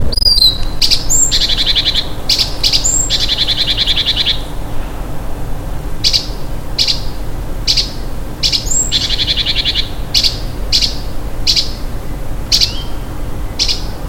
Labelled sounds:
Blyth's Reed Warbler (Acrocephalus dumetorum)
- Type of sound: song
- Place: Holmsund, Västerbottens län, Sweden
- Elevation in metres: 0
- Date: 2019-06-06 22:00